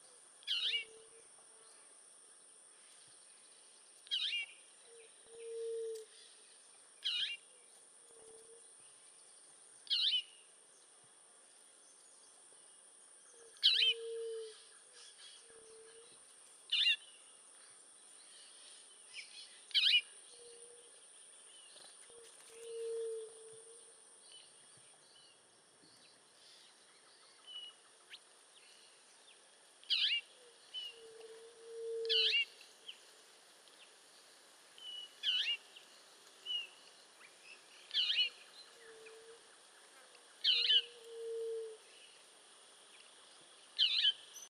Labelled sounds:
White-bellied Seedeater (Sporophila leucoptera)
- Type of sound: call
- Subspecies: bicolor
- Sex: male
- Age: adult
- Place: Laney Rickman Nature Reserve, Beni Department, Bolivia
- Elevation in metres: 150
- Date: 2021-11-09 10:20
- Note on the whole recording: male calling from 7 m up on top of a small palm tree